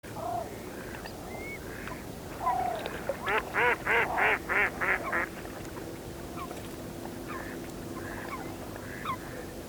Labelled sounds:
Mallard (Anas platyrhynchos)
- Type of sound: call
- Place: Sibirtsevo, Chernigovskiy rayon, Primorskiy kray, Russian Federation
- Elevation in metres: 70
- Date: 2015-04-24 07:30